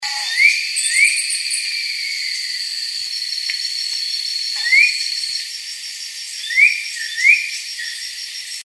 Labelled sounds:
Pale-vented Thrush (Turdus obsoletus)
- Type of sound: call
- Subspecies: parambanus
- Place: Buenaventura Reserve, El Oro, Ecuador
- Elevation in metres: 850
- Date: 2002-01-02 10:30